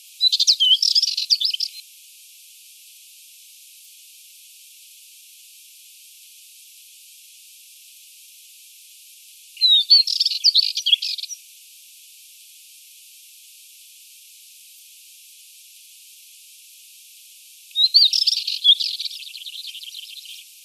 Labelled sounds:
Spectacled Warbler (Curruca conspicillata)
- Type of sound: song
- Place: Río Mula, Murcia, Region of Murcia, Spain
- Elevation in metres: 220
- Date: 2014-05-02 12:00